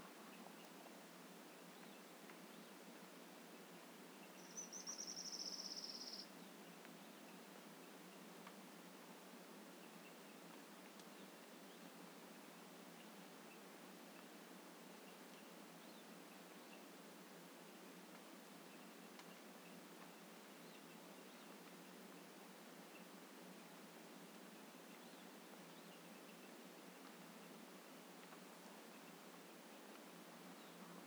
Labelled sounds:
White-browed Spinetail (Hellmayrea gularis)
- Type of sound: song
- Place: Cerro Páramo de Miraflores, Colombia
- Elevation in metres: 3400
- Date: 2024-02-28 06:30